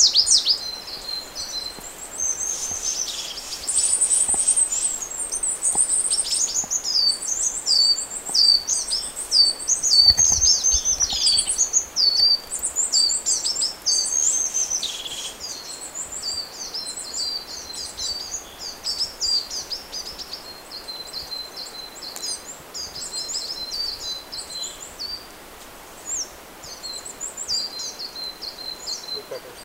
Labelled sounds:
Coal Tit (Periparus ater)